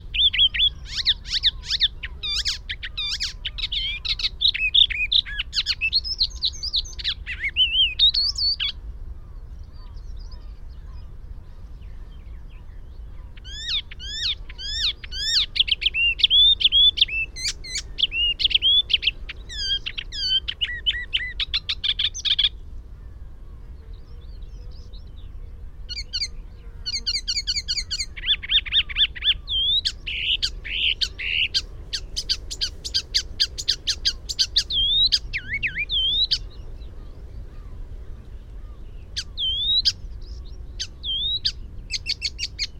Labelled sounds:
Icterine Warbler (Hippolais icterina)
- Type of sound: song
- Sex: male
- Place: Wassenaar, Wassenaar, Zuid-Holland, Netherlands
- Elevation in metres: 0
- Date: 2020-05-25 9:26